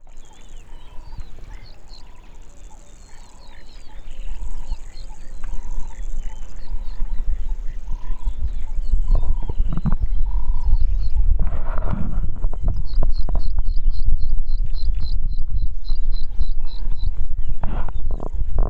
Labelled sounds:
Black-backed Cisticola (Cisticola eximius)
- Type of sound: song
- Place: Narok County, Kenya
- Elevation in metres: 1500
- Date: 2017-04-19 10:00